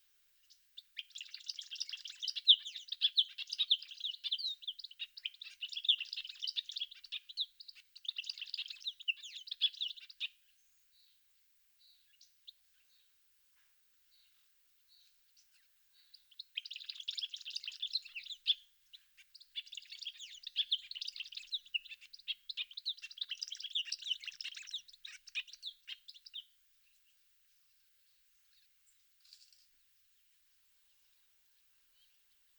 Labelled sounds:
Elegant Euphonia (Chlorophonia elegantissima)
- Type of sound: song